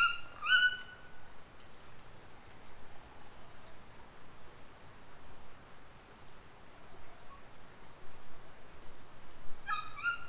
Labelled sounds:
White-throated Toucan (Ramphastos tucanus)
- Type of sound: song